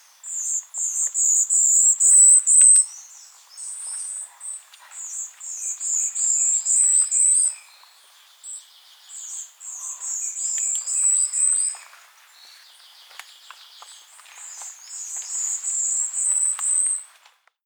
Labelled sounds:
Tanager Finch (Oreothraupis arremonops)
- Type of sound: song
- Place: Montezuma Peak Road, Pueblo Rico, Risaralda, W Andes - Tatama National Park, Colombia
- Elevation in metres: 1600
- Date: 2020-01-29 06:15